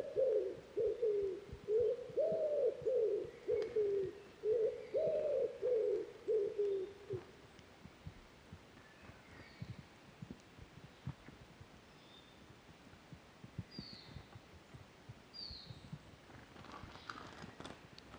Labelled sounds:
Common Wood Pigeon (Columba palumbus)
- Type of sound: song